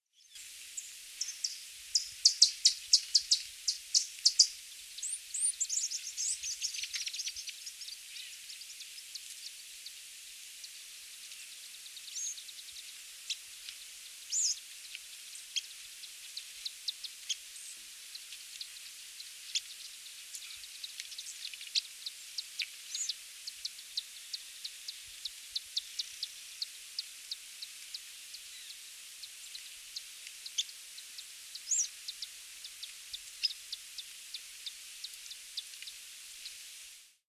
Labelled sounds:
Rusty-bellied Brushfinch (Atlapetes nationi)
- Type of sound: call
- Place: Santa Eulalia Valley, Lima, Peru
- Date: 2008-08-10 06:20
- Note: ID certainty 100%. (Archiv. tape 539 side A track 119 seq. B)